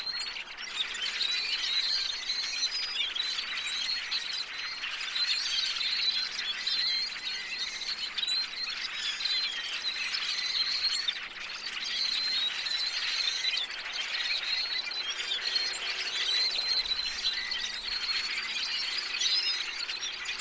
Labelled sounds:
Rusty Blackbird (Euphagus carolinus)